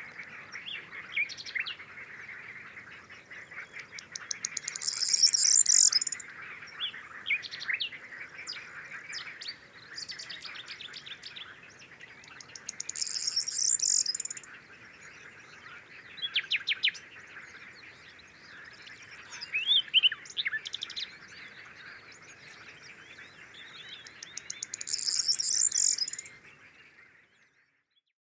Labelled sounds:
Corn Bunting (Emberiza calandra)
- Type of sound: song